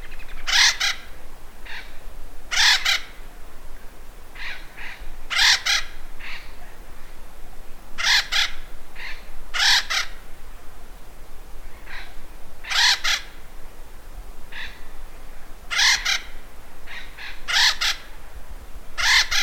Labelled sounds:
Acorn Woodpecker (Melanerpes formicivorus)
- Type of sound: call